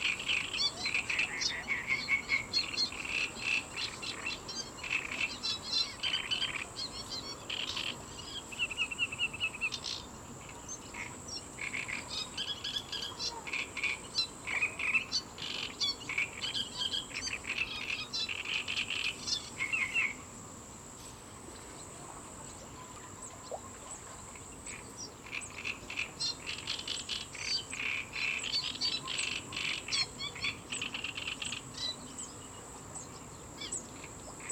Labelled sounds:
Great Reed Warbler (Acrocephalus arundinaceus)
- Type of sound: song